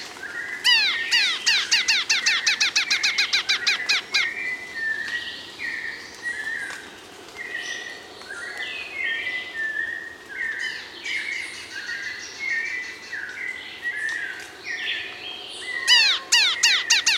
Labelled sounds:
Grey-hooded Flycatcher (Mionectes rufiventris)